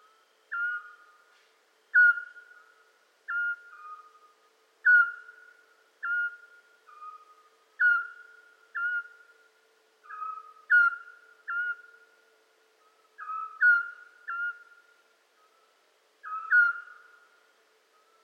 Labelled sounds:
Eurasian Scops Owl (Otus scops)
- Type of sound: call